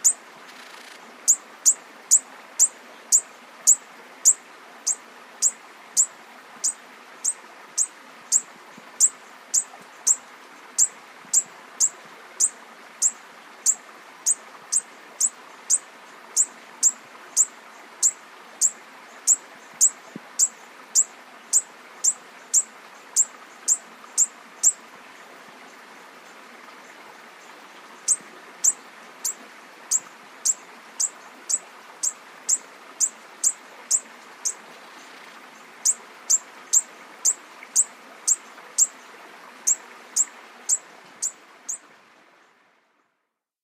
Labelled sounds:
Green-crowned Plovercrest (Stephanoxis lalandi)
- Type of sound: song